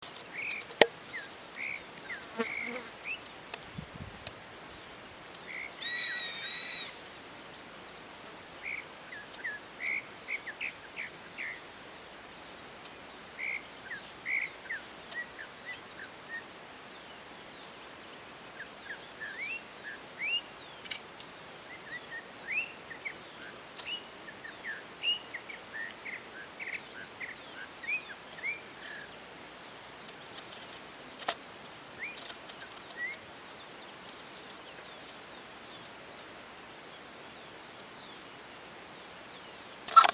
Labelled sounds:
Tropical Mockingbird (Mimus gilvus)
- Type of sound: song
- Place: Provincia de Imbabura, Ecuador
- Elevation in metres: 2000
- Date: 2018-05-04 14:00